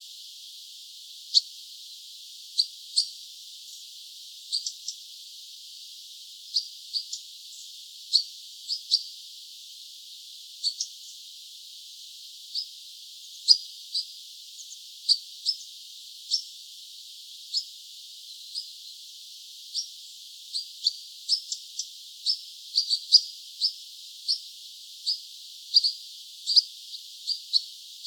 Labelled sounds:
European Pied Flycatcher (Ficedula hypoleuca)
- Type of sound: call
- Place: Augsburg, Lech km: 49, 6, Germany
- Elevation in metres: 500
- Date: 2013-08-26 08:00
- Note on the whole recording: in mixed forest at a riverside with a backwater by an open area. -- 3 flocks of these birds